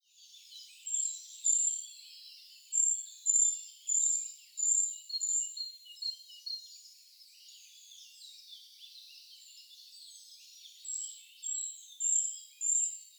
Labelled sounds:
Eurasian Treecreeper (Certhia familiaris)
- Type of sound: call
- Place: Offenbach (near Langen (Hessen)), Darmstadt, Hessen, Germany
- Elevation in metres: 140
- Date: 2021-05-24 05:30